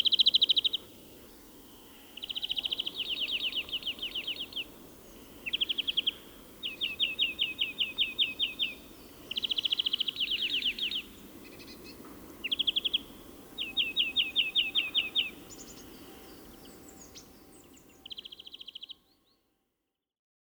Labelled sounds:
European Greenfinch (Chloris chloris)
- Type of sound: song